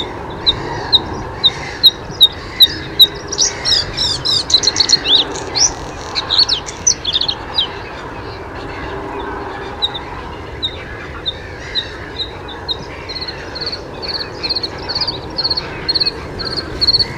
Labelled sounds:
Bluethroat (Luscinia svecica)
- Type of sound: call